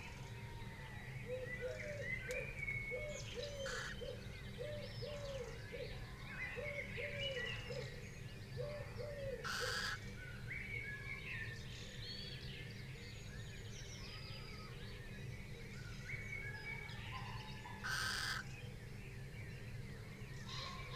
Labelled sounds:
Little Owl (Athene noctua)
- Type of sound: call